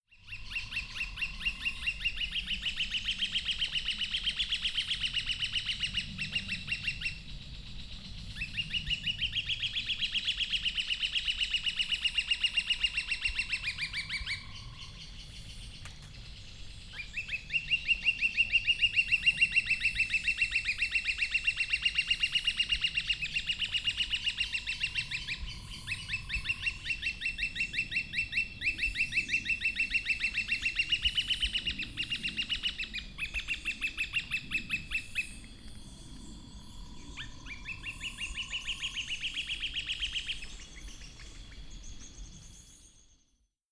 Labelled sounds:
Planalto Woodcreeper (Dendrocolaptes platyrostris)
- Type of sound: song
- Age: adult
- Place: Fazenda montes claros, Sao Jose dos Campos, state of Sao Paulo, Brazil
- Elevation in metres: 700
- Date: 2012-06-10 07:00